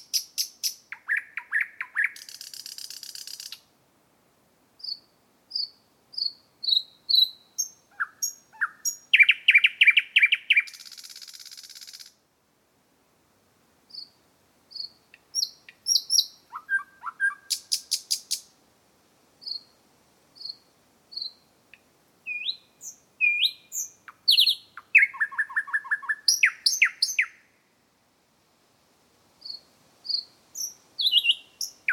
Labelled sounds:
Thrush Nightingale (Luscinia luscinia)
- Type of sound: song